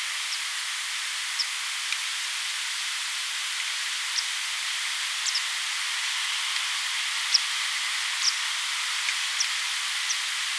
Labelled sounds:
Grey Wagtail (Motacilla cinerea)
- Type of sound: flight call
- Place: Baikal Ringing Station, Tankhoy, Irkutsk, Russian Federation
- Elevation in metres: 440
- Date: 2018-05-16 10:08
- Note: Volume increase and high pass filter used. Bird on migration - flyby